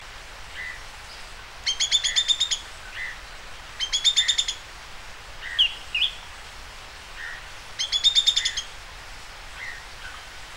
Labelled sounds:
Fork-tailed Tody-Tyrant (Hemitriccus furcatus)
- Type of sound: song
- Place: Ubatuba - Pica Pau area, Sao Paulo, Brazil
- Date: 2004-07-23 15:00
- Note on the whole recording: ID certainty 100%. (Archiv. tape 323 side A track 39 seq. D)